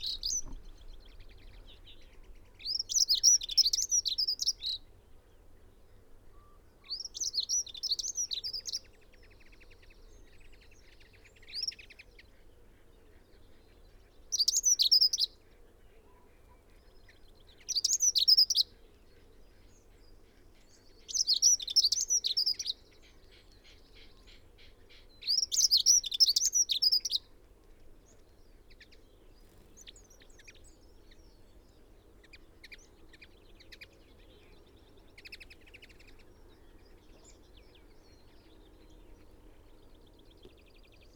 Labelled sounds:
Dunnock (Prunella modularis)
- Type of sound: song
- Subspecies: occidentalis
- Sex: male
- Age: adult
- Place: Ryedale District, (near Helperthorpe), North Yorkshire, England, United Kingdom
- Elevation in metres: 80
- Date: 2021-04-25 07:22